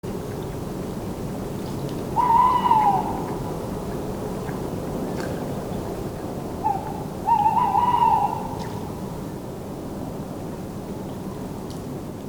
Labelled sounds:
Tawny Owl (Strix aluco)
- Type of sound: song
- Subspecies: aluco
- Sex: male
- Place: Cheboksary, gorod Cheboksary, Chuvash Republic, Russian Federation
- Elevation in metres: 160
- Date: 2019-09-01 23:30